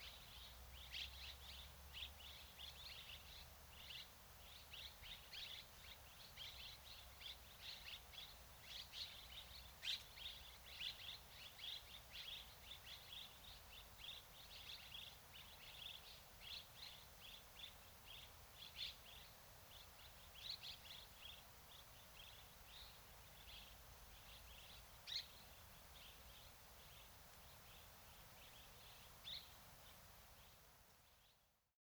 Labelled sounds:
Red-rumped Swallow (Cecropis daurica)
- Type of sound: flight call